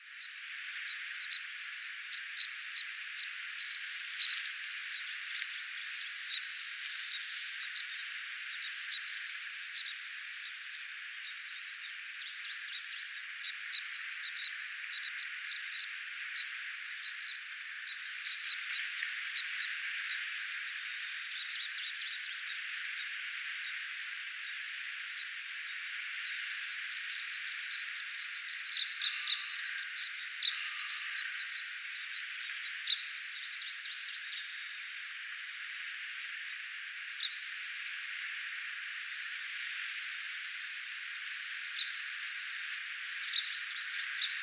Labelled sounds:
Red Crossbill (Loxia curvirostra)
- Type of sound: call
- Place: Baikal Ringing Station, Tankhoy, Irkutsk, Russian Federation
- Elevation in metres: 440
- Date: 2018-06-04 05:23